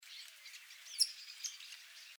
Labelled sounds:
Blue-throated Mountaingem (Lampornis clemenciae)
- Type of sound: call, chase call
- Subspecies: bessophilus
- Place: Portal, Arizona, United States
- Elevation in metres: 1400
- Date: 2009-04-25 08:33